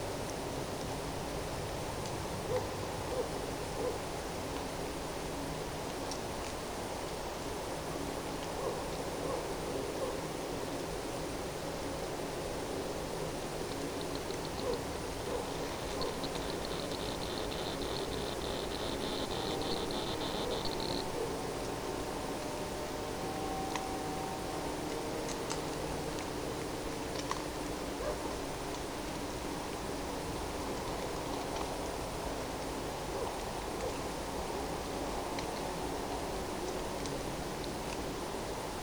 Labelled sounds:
Ural Owl (Strix uralensis)
- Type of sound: alarm call